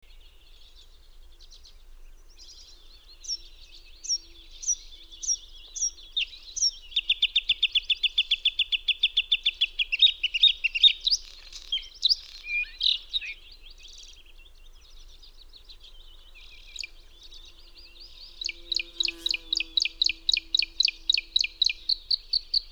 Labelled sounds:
Bluethroat (Luscinia svecica)
- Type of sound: flight call, song
- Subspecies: svecica
- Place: Båtsfjord, Finnmark, Norway
- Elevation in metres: 260
- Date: 2004-06-21